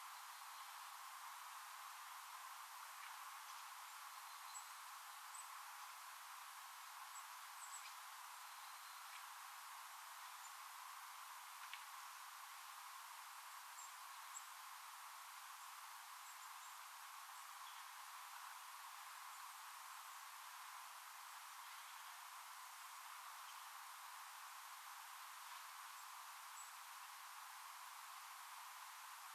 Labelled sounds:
Eurasian Blue Tit (Cyanistes caeruleus)
- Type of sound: alarm